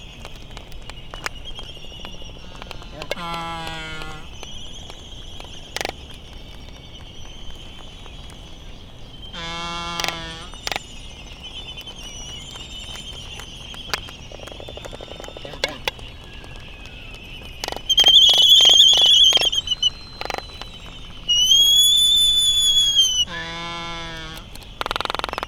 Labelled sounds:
Laysan Albatross (Phoebastria immutabilis)